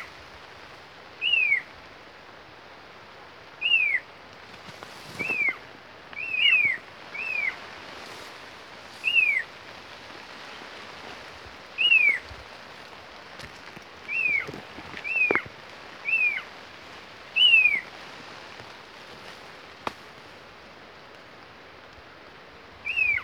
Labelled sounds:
Ocellated Tapaculo (Acropternis orthonyx)